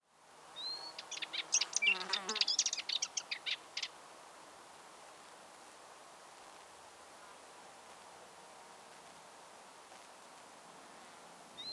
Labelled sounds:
Eastern Subalpine Warbler (Curruca cantillans)
- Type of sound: song
- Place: Bournazel, Tarn, Occitanie, France
- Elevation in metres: 320
- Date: 2017-04-09 17:45